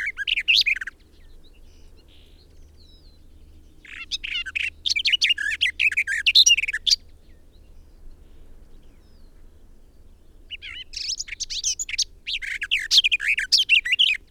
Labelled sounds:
Garden Warbler (Sylvia borin)
- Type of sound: song